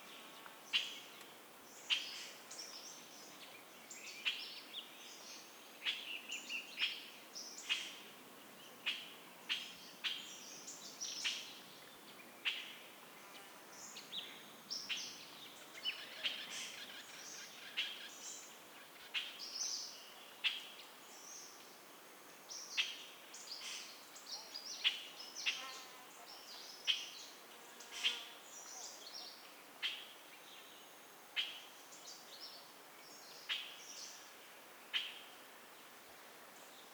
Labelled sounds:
Puff-throated Bulbul (Alophoixus pallidus)
- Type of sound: call
- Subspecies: henrici
- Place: Doi Suthep-Pui NP, Thailand
- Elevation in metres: 1600
- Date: 2018-11-26 13:14